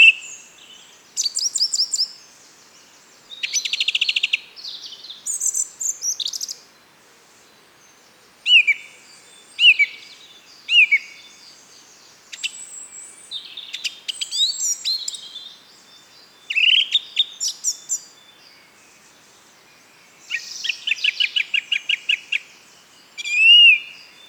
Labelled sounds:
Song Thrush (Turdus philomelos)
- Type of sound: song